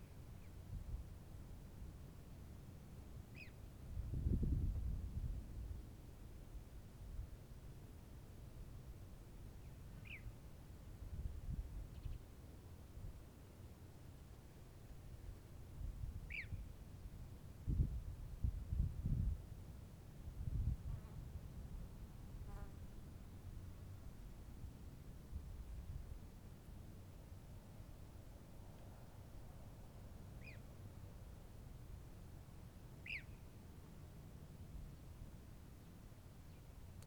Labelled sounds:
Blue-cheeked Bee-eater (Merops persicus)
- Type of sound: call